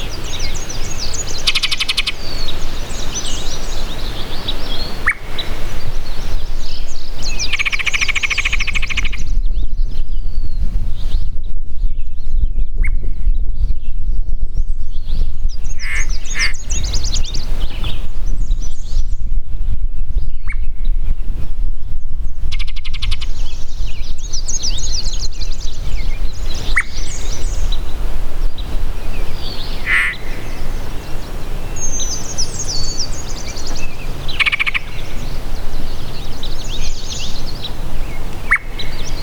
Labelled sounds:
Yellow-breasted Chat (Icteria virens)